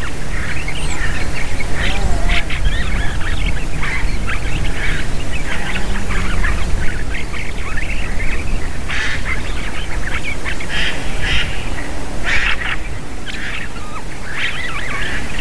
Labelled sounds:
Fieldfare (Turdus pilaris)
- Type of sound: song